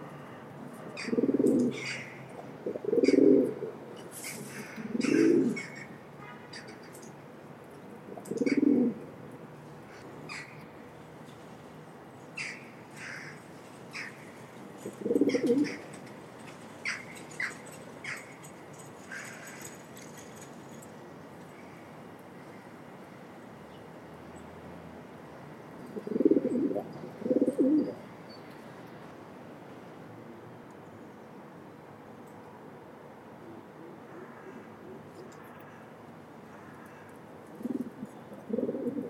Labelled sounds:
Rock Dove (Columba livia)